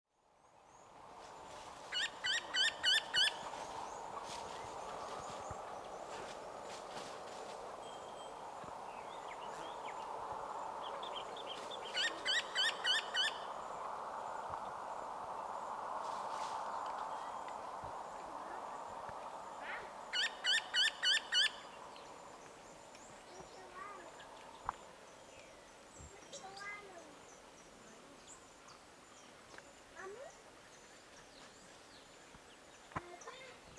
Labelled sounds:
Red-throated Wryneck (Jynx ruficollis)
- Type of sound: call
- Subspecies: ruficollis
- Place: Ainamoj area, Kerio Valley, Kenya
- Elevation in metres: 1300
- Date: 2018-11-06 09:40